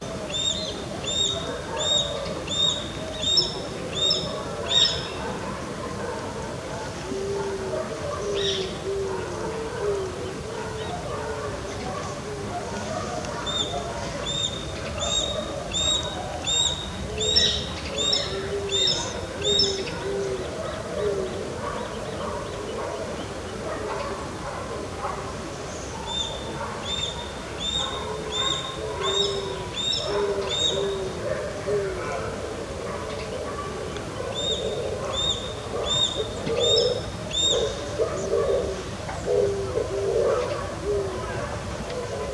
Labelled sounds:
Harris's Hawk (Parabuteo unicinctus)
- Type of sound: song
- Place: Villa Ventana, Tornquist, Buenos Aires, Argentina
- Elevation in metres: 420
- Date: 2019-07-09 16:00